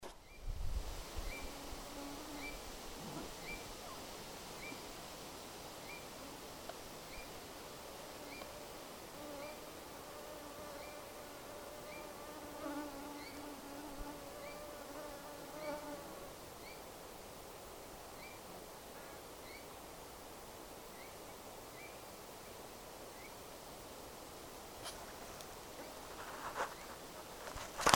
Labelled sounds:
Eurasian Bullfinch (Pyrrhula pyrrhula)
- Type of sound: call
- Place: Russian Federation Bystrinsky District, Kamchatka Krai, Russian Federation
- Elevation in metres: 650
- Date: 2012-07-07 10:30